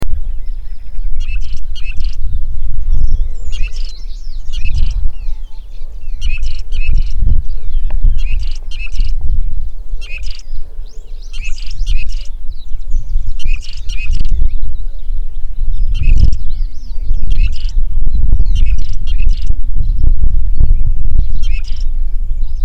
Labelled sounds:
Somali Fiscal (Lanius somalicus)
- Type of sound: song
- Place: Soda Plain, Ethiopia
- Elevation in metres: 1500
- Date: 2012-11-19 07:20
- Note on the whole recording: Unflitered, so some 'background wind' (not too bad though ...)